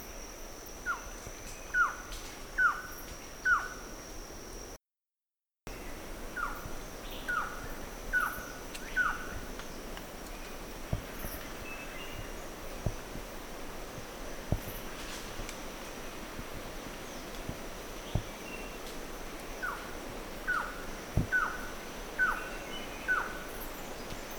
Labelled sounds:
Malabar Trogon (Harpactes fasciatus)
- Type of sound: song
- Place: Thalapuzha Poyil, India
- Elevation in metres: 750
- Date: 2023-01-18 17:57
- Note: From the interior of forest. Two files merged together